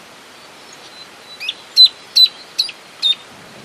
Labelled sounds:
Freckle-breasted Thornbird (Phacellodomus striaticollis)
- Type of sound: song
- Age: adult
- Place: Aceguá, Rio Grande do Sul, Brazil
- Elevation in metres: 130
- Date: 2021-11-06 8:36